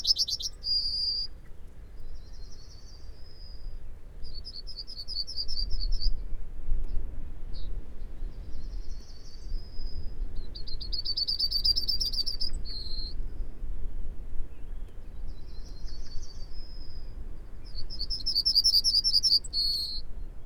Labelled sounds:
Yellowhammer (Emberiza citrinella)
- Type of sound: song
- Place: Ryedale District (near Helperthorpe), North Yorkshire, England, United Kingdom
- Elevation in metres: 80
- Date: 2015-03-08 06:21